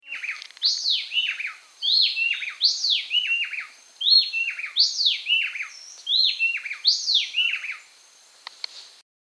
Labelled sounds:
Moustached Wren (Pheugopedius genibarbis)
- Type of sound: song
- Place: Belo Oriente, Minas Gerais, Brazil
- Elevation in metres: 260
- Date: 2014-03-29 11:00